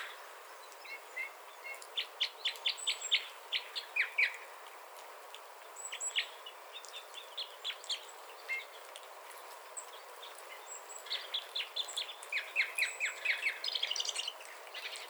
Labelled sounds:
Two-barred Crossbill (Loxia leucoptera)
- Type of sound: song